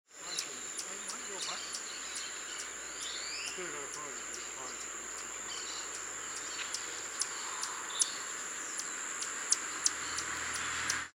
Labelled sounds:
Veraguan Mango (Anthracothorax veraguensis)
- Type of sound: call
- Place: Las Lajas, Panama
- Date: 2015-02-27 16:00